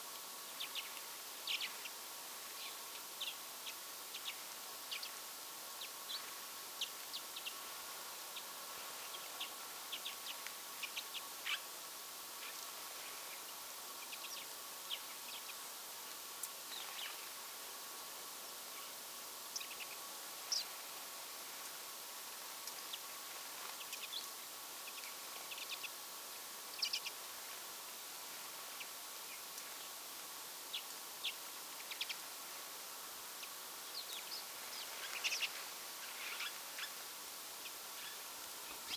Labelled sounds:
Common Redpoll (Acanthis flammea)
- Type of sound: call